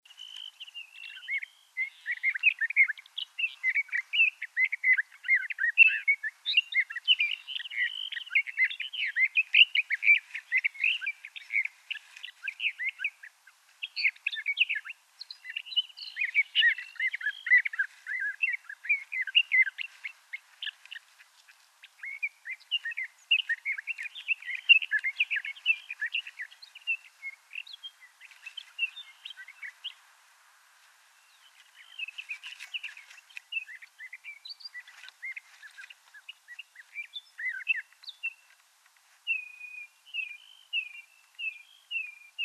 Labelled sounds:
Sage Thrasher (Oreoscoptes montanus)
- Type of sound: song
- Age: adult
- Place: Jakey Valley, White Pine County, Nevada, United States
- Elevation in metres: 1900
- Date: 2018-06-10 05:44
- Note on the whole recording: perched on top of short sage scrub except for a low, swooping flight song ending at 1:01; interval shortened at 1:07; individual no 2 recorded on this date, first recording of it (second is XC575470, much longer)